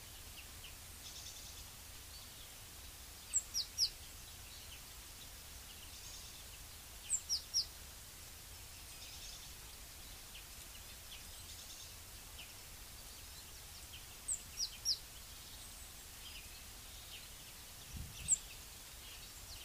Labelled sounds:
Great Tit (Parus major)
- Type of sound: call